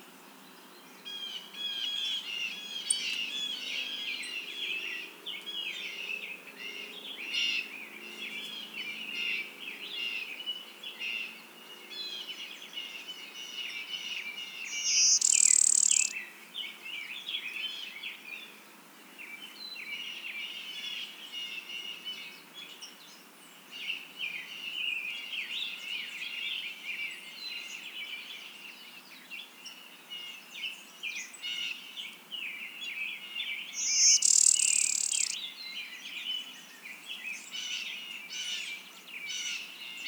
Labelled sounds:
Blue-winged Warbler (Vermivora cyanoptera)
- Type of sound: song